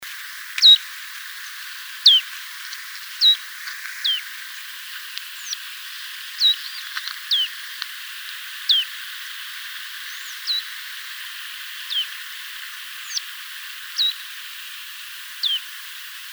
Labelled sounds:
Bolivian Blackbird (Oreopsar bolivianus)
- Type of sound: call
- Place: Rio Mizque canyon mouth, W Saipina, Santa Cruz, Bolivia
- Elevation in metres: 1400
- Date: 2007-07-04 11:00
- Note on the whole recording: Natural vocalizations from a single bird sitting atop a bird by roadside in arid cactus and thorn scrub in canyon